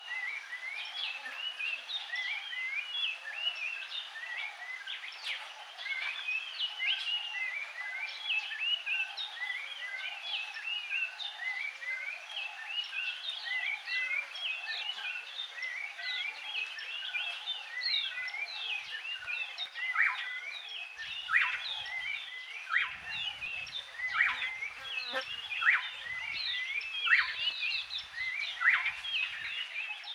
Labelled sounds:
Oriole Warbler (Hypergerus atriceps)
- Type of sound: song
- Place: Wassadou, Tambacounda, Senegal
- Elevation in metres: 10
- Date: 2018-06-17 07:45